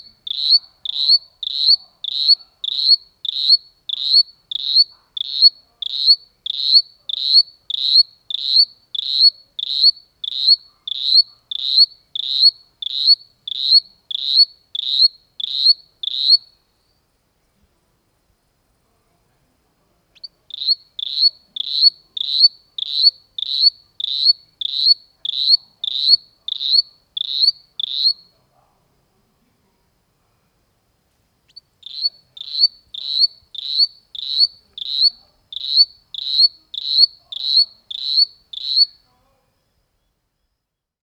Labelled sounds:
Dalat Bush Warbler (Locustella idonea)
- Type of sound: song
- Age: adult
- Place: Ho Tuyen Lam, Da Lat, Vietnam
- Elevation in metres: 1400
- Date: 2024-01-04 16:00